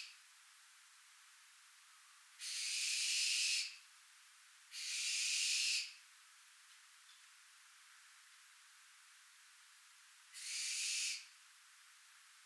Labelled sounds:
Western Barn Owl (Tyto alba)